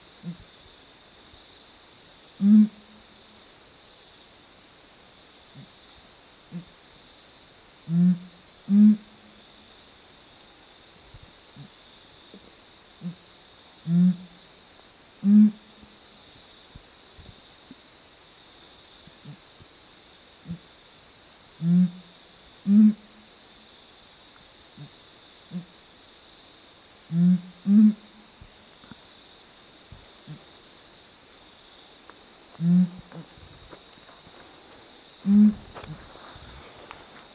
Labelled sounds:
Pel's Fishing Owl (Scotopelia peli)
- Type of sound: duet